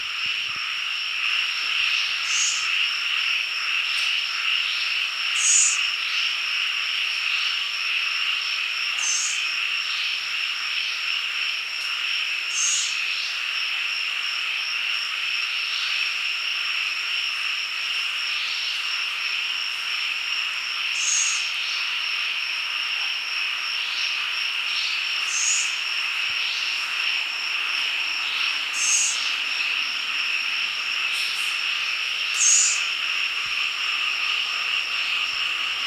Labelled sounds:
Collared Scops Owl (Otus lettia)
- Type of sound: begging call, call
- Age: juvenile
- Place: Yongchang Elementary School, Taiwan
- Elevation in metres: 240
- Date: 2021-05-06 21:00